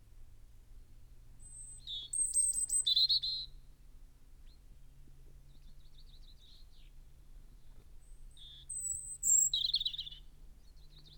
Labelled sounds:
European Robin (Erithacus rubecula)
- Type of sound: song